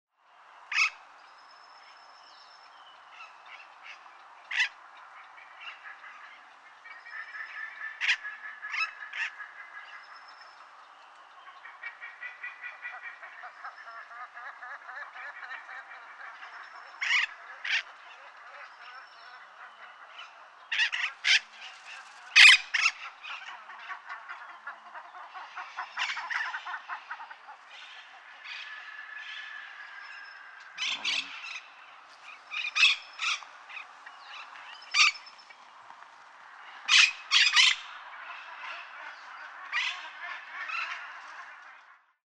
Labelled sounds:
Slender-billed Parakeet (Enicognathus leptorhynchus)
- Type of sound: call
- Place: PN Puyehue-Aguas Calientes, X Región, Chile
- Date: 2018-12-02 19:30